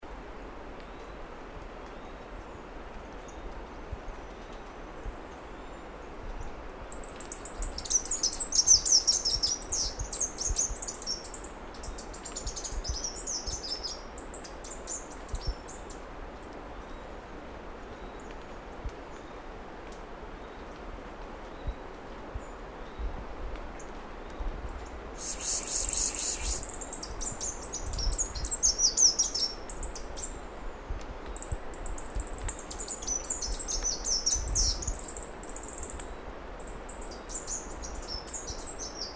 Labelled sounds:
Three-striped Warbler (Basileuterus tristriatus)
- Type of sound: call
- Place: Reserva Natural Mesenia - Paramillo, Colombia
- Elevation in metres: 2200
- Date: 2012-02-14 08:55